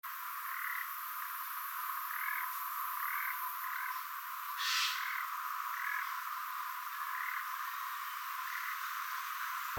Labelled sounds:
Eurasian Jay (Garrulus glandarius)
- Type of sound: call
- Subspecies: graecus
- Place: Kiten, Primorsko, Burgas, Bulgaria
- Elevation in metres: 10
- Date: 2016-07-14 09:00